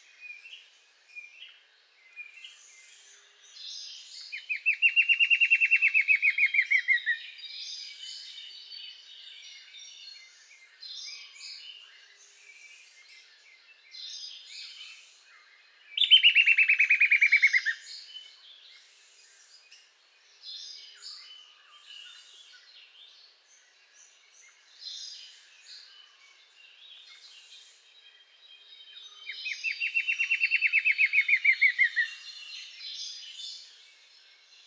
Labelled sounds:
Ivory-billed Woodcreeper (Xiphorhynchus flavigaster)
- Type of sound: song